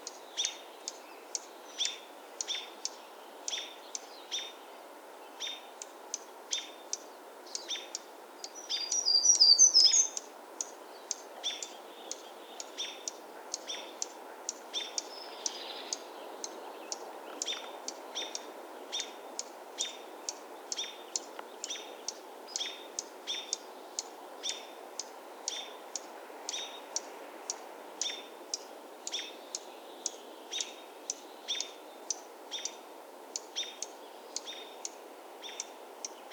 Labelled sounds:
Hermit Warbler (Setophaga occidentalis)
- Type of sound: song